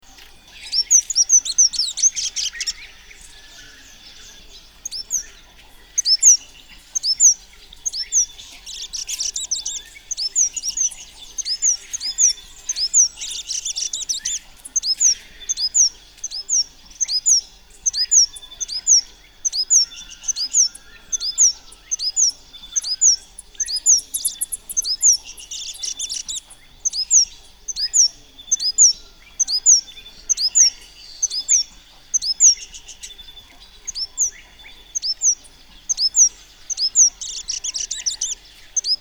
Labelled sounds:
Chestnut-vented Conebill (Conirostrum speciosum)
- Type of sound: song
- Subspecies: amazonum
- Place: Paquisha, Zamora-Chinchipe, Ecuador
- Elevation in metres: 840
- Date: 2011-08-11 06:20
- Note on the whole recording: response to playback; from a bird singing from a small tree in the middle of town